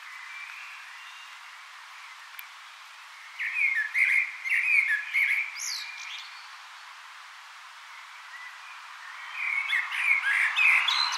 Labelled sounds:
Common Blackbird (Turdus merula)
- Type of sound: song